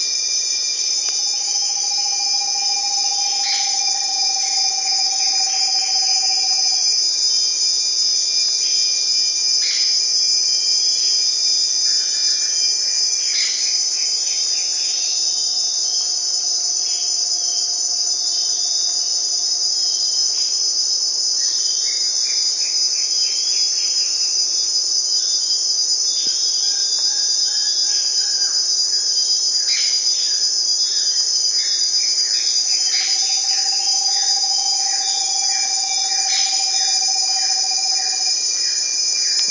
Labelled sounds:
Foothill Screech Owl (Megascops roraimae)
- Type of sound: song
- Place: Nuevo Mundo, Resguardo Indígena Jardín de la Sierra, Orito, Putumayo, Colombia
- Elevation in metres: 1200
- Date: 2019-01-02 17:30